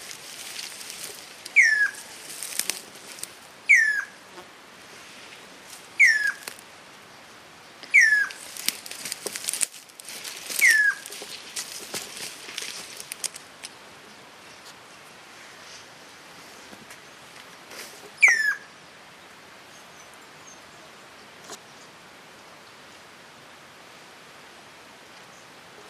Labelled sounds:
Chestnut-crowned Antpitta (Grallaria ruficapilla)
- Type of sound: call